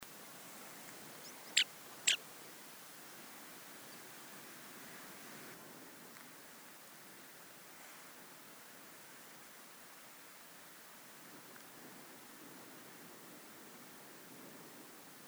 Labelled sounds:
White-fronted Ground Tyrant (Muscisaxicola albifrons)
- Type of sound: call
- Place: Huarochirí, Junín, Peru
- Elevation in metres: 4700
- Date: 2015-07-15 13:00
- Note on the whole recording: Natural calls from a pair as they foraged beside peat bog. Some dead air and wind noise removed